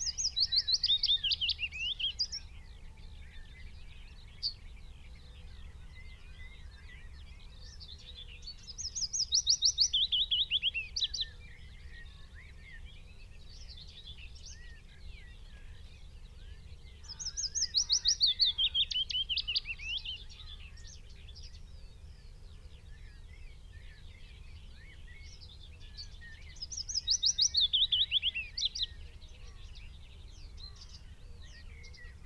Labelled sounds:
Willow Warbler (Phylloscopus trochilus)
- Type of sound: song